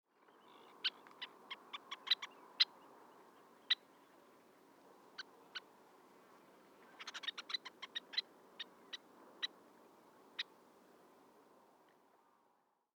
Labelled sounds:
Little Tern (Sternula albifrons)
- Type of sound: call
- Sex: female, male
- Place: Koviken Gotland, Gotlands län, Sweden
- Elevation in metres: 0
- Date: 2019-06-05 11:56